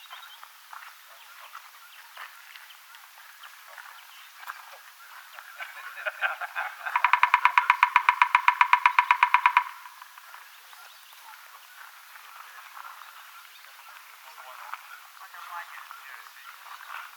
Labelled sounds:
Bearded Woodpecker (Chloropicus namaquus)
- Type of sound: drumming